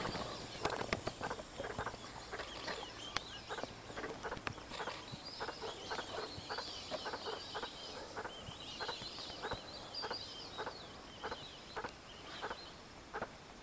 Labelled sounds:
Spotted Whistling Duck (Dendrocygna guttata)
- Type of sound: flight call
- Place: Lockhart SP, Lockhart River Aboriginal Shire, Queensland, Australia
- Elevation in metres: 20
- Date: 2021-01-18 07:30
- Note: A high count of 45 birds at the sewage ponds